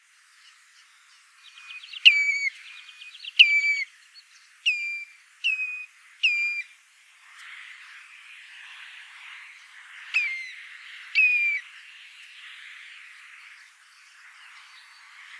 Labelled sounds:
Common Redshank (Tringa totanus)
- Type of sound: call
- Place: Hyères, Var, Provence-Alpes-Côte d'Azur, France
- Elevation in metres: 0
- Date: 2017-03-17 06:30